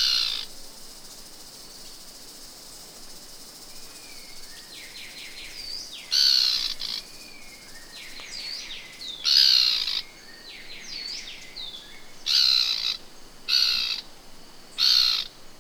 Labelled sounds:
Dusky Antbird (Cercomacroides tyrannina)